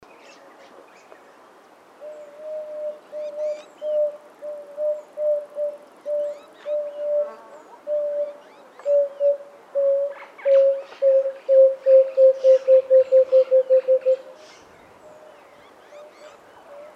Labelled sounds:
Blue-spotted Wood Dove (Turtur afer)
- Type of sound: song
- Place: near Baringo Lake, Kenya
- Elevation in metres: 1000
- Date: 2018-11-20 09:24